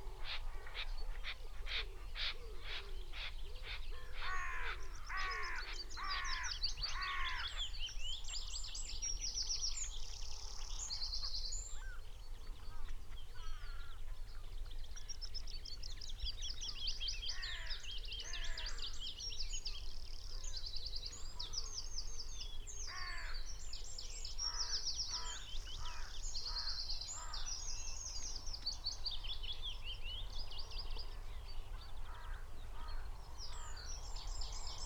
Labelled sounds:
Red-legged Partridge (Alectoris rufa)
- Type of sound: call